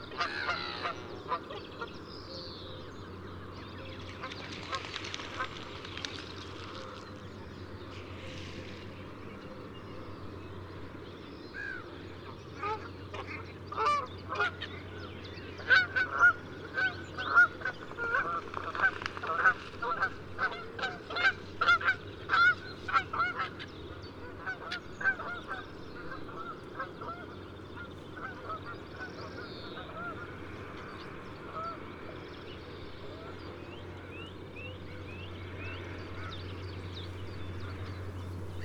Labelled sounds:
Canada Goose (Branta canadensis)